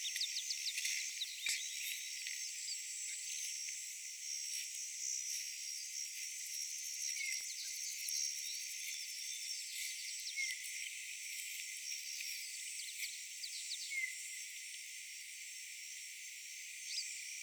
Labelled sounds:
Malindi Pipit (Anthus melindae)
- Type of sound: song
- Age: adult
- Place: Gede (near Arabuko), Malindi, Kilifi County, Kenya
- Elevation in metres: 50
- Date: 2022-04-21 11:30
- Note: song recorded from some distance, bird not seen, but presence of the species in the area confirmed in the minutes before. Only other pipit at this site could have been African Pipit, but its presence not positively confirmed, and song should be quite different. Very bad quality recording uploaded here only because there is no recording of Malindi Pipit's song yet on XC